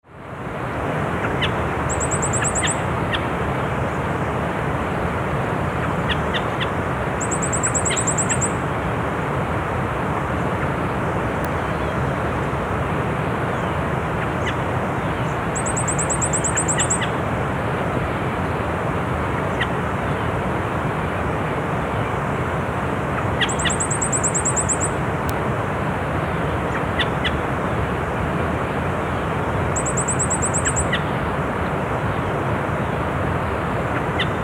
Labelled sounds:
Fawn-breasted Tanager (Pipraeidea melanonota)
- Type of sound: song, fast song
- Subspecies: venezuelensis
- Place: AM Ecuador Napo: Salcedo-Tena road at Río Anatenorio
- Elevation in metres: 3100
- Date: 1996-01-20